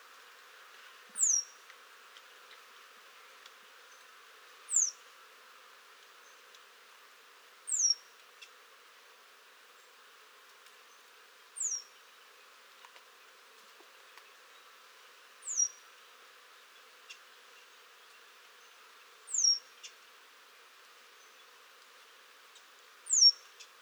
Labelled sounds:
Fan-tailed Warbler (Basileuterus lachrymosus)
- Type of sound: call